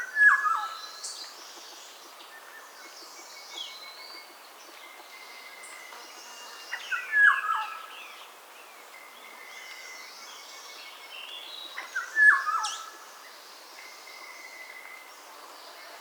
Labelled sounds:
Maroon Oriole (Oriolus traillii)
- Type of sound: song